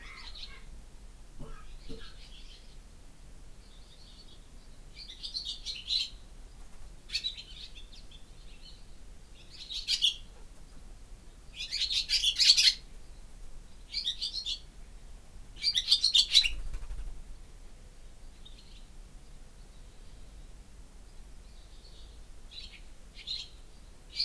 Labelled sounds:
Barn Swallow (Hirundo rustica)
- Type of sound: call